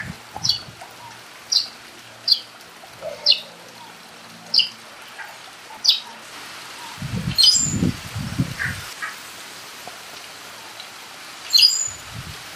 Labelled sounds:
Screaming Cowbird (Molothrus rufoaxillaris)
- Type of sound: call, song
- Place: Reserva do Setor Sítio de Recreio Caraíbas-Goiânia, Goiás, Brazil
- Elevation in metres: 750
- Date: 2021-04-09 8:52